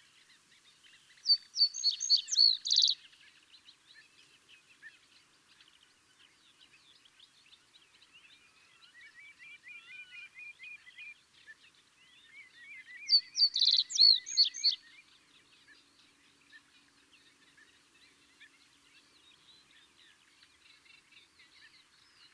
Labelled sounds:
Common Reed Bunting (Emberiza schoeniclus)
- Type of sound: song